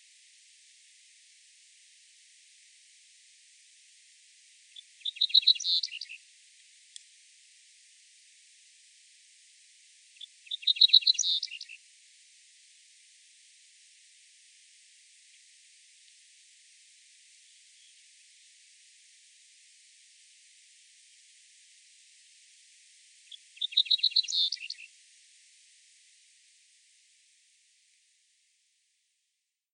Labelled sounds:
Cinereous Bunting (Emberiza cineracea)
- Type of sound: song